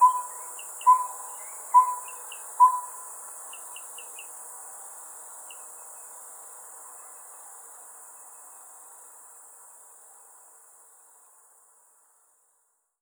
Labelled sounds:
Red-rumped Tinkerbird (Pogoniulus atroflavus)
- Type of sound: song